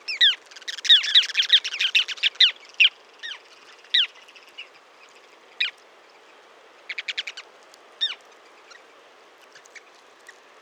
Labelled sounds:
Ruddy Turnstone (Arenaria interpres)
- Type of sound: alarm call, call, flight call, song
- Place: Île-de-Sein, Finistère, Bretagne, France
- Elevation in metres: 0
- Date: 2020-08-31 07:00